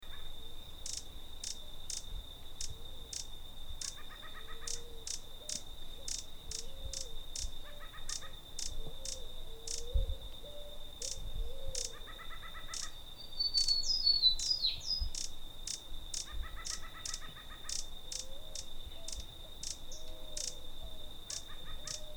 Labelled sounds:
Glittering-throated Emerald (Chionomesa fimbriata)
- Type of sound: call, song
- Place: Três Lagoas, Três Lagoas, Mato Grosso do Sul, Brazil
- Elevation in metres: 320
- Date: 2012-06-28 06:00
- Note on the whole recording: FNJV 29377 - Casa da Floresta A.A